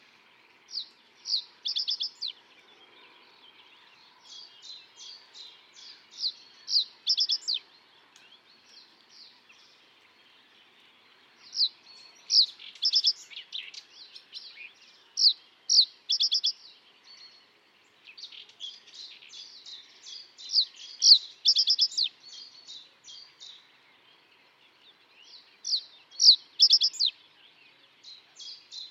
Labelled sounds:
Common Reed Bunting (Emberiza schoeniclus)
- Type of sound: song
- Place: Marais d'Harchies (near Bernissart), Hainaut, Wallonia, Belgium
- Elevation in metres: 20
- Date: 2023-05-14 09:00